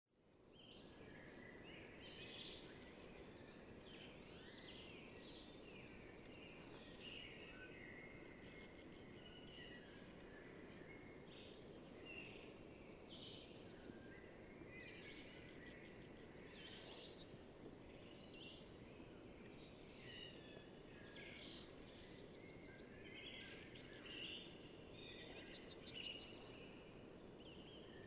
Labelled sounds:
Yellowhammer (Emberiza citrinella)
- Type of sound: song
- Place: Nowe Trzciano, Podlaskie Voivodeship, Poland
- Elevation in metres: 150
- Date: 2021-03-28 18:30